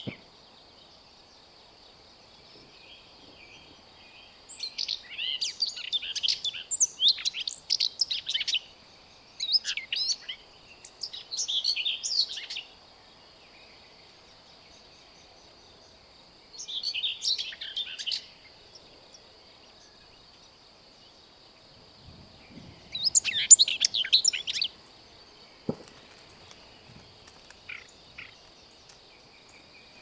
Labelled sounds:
Common Whitethroat (Curruca communis)